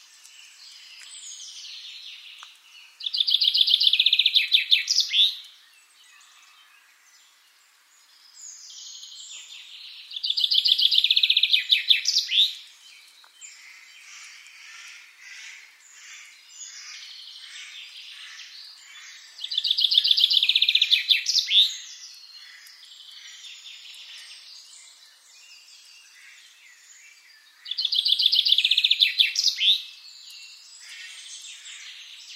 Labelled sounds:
Common Chaffinch (Fringilla coelebs)
- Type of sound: song